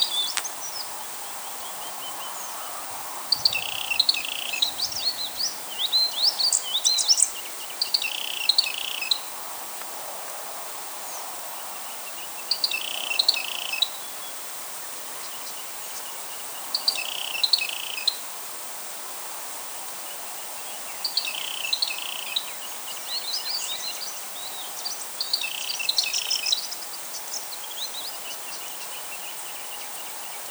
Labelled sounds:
Red-capped Robin (Petroica goodenovii)
- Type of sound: song
- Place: Hattah - Kulkyne National Park (near Hattah), Mildura Rural City, Victoria, Australia
- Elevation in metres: 50
- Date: 2022-11-16 08:00